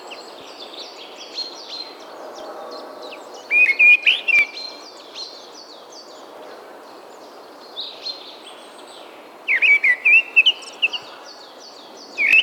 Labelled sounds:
Mistle Thrush (Turdus viscivorus)
- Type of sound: song